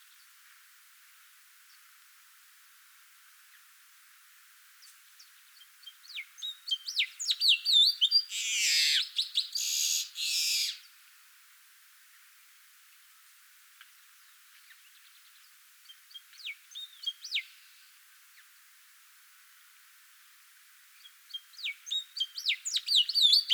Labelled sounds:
Long-tailed Meadowlark (Leistes loyca)